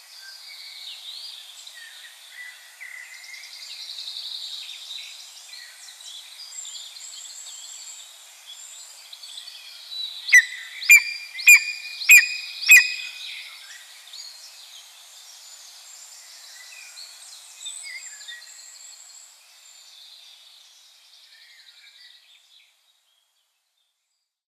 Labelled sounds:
Lesser Spotted Eagle (Clanga pomarina)
- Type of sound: call